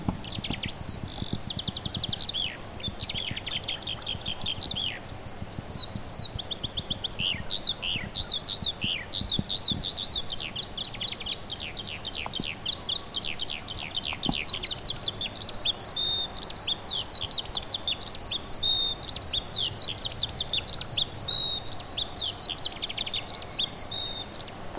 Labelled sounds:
Eurasian Skylark (Alauda arvensis)
- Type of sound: song
- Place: Nienburg/Weser (near Steyerberg), Detmold, Lower Saxony, Germany
- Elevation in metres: 30
- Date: 2023-07-21 18:30